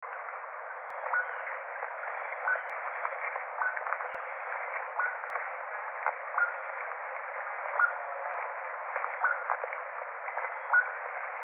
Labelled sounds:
Chestnut Wattle-eye (Platysteira castanea)
- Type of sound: song
- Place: Yala River trail, Kakamega Forest, Kenya
- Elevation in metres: 1550
- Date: 2012-02-29 10:30